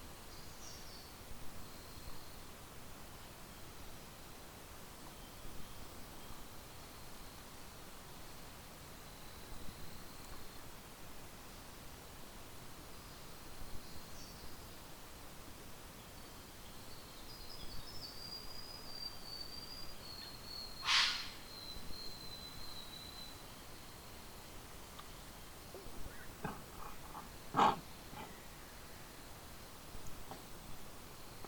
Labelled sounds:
Western Parotia (Parotia sefilata)
- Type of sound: song